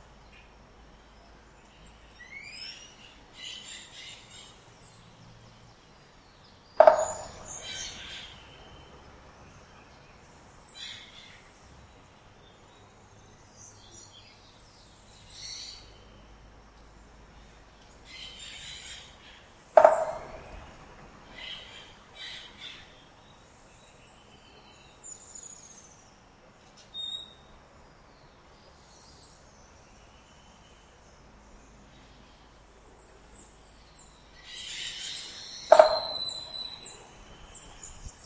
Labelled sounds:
Pale-billed Woodpecker (Campephilus guatemalensis)
- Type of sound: drumming